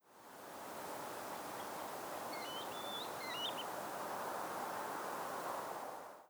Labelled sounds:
Green Sandpiper (Tringa ochropus)
- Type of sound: nocturnal flight call
- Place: Tartu, Tartu City, Tartu maakond, Estonia
- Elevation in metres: 70
- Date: 2020-04-08 23:30